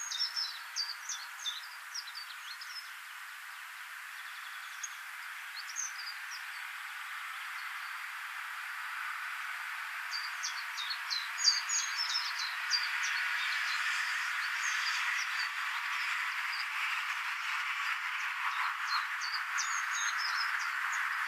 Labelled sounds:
Eurasian Blue Tit (Cyanistes caeruleus)
- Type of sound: call